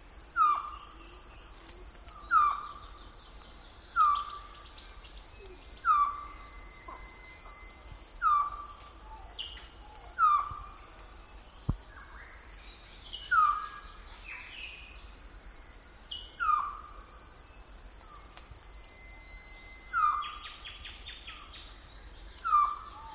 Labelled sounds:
Trumpet Manucode (Phonygammus keraudrenii)